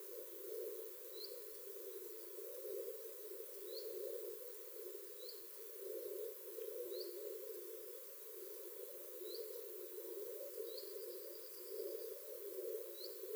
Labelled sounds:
Common Chiffchaff (Phylloscopus collybita)
- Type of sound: call, song
- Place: Bobingen / Schwettinger -in Bayern, Germany
- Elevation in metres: 516
- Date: 2018-07-20
- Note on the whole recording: " ..& tret calls" -- at a little heath with trees and bushes ...recorded with a cheap chinese audio-spystick, that was fastened there, at a chain-link fence of a afforest area, ....20 cm above ground ... "...so at this place are quite loud to hear various grasshoppers : ...mainly e.g.: upland green grasshopper [Tettigonia cantans] -- & : meadow grasshopper [Pseudochorthippus parallelus, syn.: Chorthippus parallelus] .. grasshoppers: perhaps to 2 the grasshoppers additive: 'great green bush cricket [Tettigonia viridissima]', too [!!?]. .. -sound was trapped- .. for 3 days --Wednesday 18.07. - Saturday 21.07.2018 -- place: (( KUSApoleWOIDsanktuAT037 )) . -....(( SANKTU-Hege!! )) date/time now: Friday 20.07.2018 at 4 am MEZ - ...till 2 p.m. MEZ .. 20.07.2018 . the analyze of these birds, so isn't shure...cause all NOT SEEN ! here: time now: in the morning background noise can be some times: traffic noise & plane & rodent & rattl of the fence . ... all birds of this timer-session ---heath 07.2018--- see here . ... hearing the sound: regulate volume not too loud .... ... plus my former recordings at this place - heath -are here